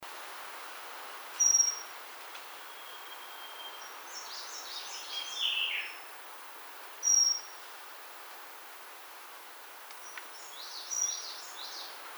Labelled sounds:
Pygmy Cupwing (Pnoepyga pusilla)
- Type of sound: song
- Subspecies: annamensis
- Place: Mt Bidoup peak, Vietnam
- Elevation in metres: 2200
- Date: 2014-03-06 06:55